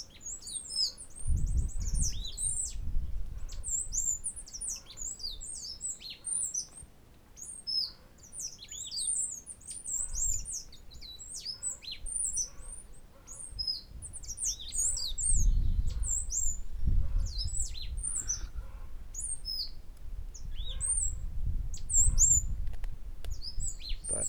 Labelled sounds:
Grey-browed Brushfinch (Arremon assimilis)